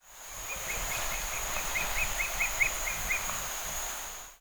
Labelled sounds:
Black-and-white Hawk-Eagle (Spizaetus melanoleucus)
- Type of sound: flight call
- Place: Guaraní, Misiónes, Argentina
- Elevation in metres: 360
- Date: 2018-04-29 10:30